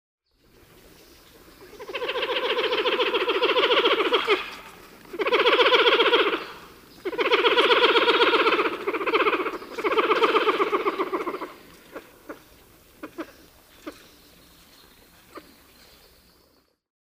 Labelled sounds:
Pied-billed Grebe (Podilymbus podiceps)
- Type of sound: call
- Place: Peña Blanca Lake, Arizona, United States
- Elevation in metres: 1200
- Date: 2018-01-09 07:58